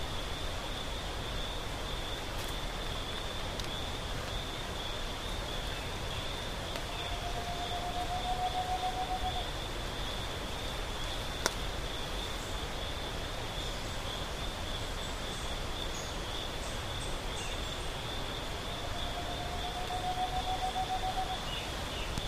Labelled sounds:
Moustached Antpitta (Grallaria alleni)
- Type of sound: song
- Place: SFF Otun-Quimbaya, Risaralda, Colombia
- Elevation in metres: 1900
- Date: 2016-12-04 10:00